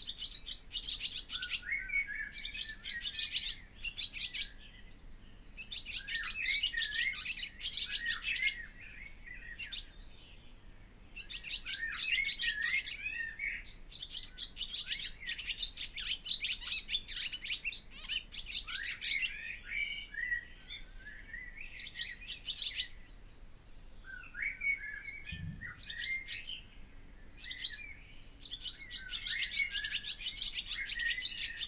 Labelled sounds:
Barn Swallow (Hirundo rustica)
- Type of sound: song